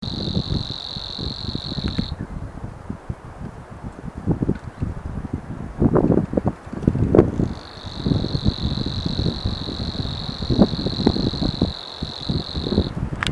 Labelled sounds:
Savi's Warbler (Locustella luscinioides)
- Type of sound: song
- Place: Sfântu Gheorghe, Comuna Sfântu Gheorghe, Județul Tulcea, Romania
- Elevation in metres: 0
- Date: 2019-04-18 14:30